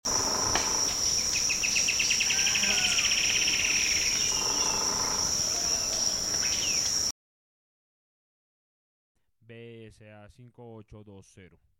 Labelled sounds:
Pygmy Antwren (Myrmotherula brachyura)
- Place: PNN Chiribiquete, cunaré- Amú, Colombia
- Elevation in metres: 350
- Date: 2001-01-02